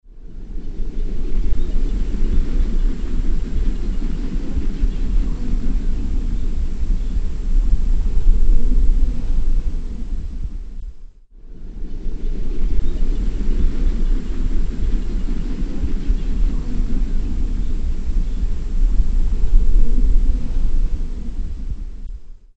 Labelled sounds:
Muscovy Duck (Cairina moschata)
- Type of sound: call
- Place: Acambuco, Tartagal, Salta, Argentina
- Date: 2005-09-30